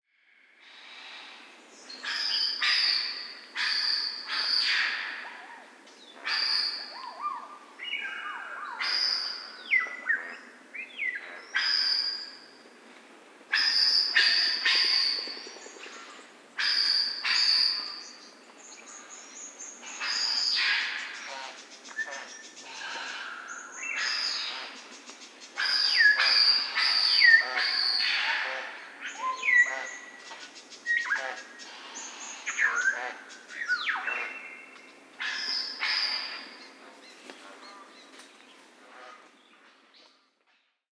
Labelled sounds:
Superb Lyrebird (Menura novaehollandiae)
- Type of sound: alarm call
- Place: Enfield State Forest, New South Wales, Australia
- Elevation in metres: 1100
- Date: 2020-06-25 16:30